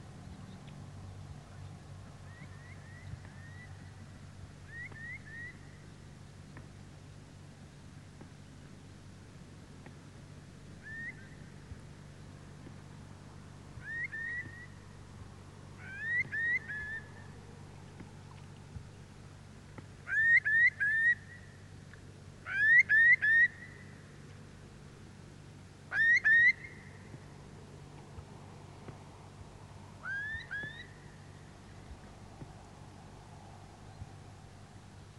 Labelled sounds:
Eurasian Curlew (Numenius arquata)
- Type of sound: nocturnal flight call
- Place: Barleycove, County Cork, Ireland
- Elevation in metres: 0
- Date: 2022-07-09 02:00